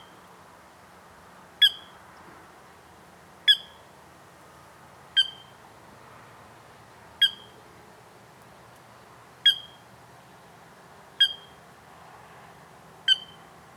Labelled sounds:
Sora (Porzana carolina)
- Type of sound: call